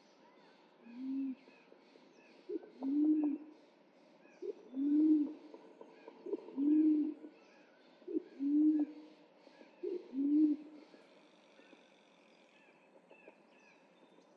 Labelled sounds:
Band-tailed Pigeon (Patagioenas fasciata)
- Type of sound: song